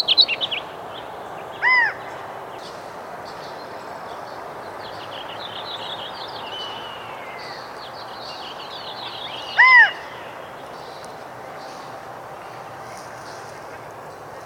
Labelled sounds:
California Quail (Callipepla californica)
- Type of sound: call